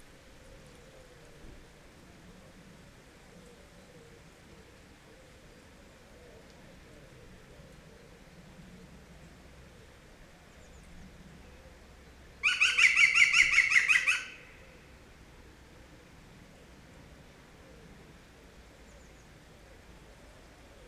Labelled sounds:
European Green Woodpecker (Picus viridis)
- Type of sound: song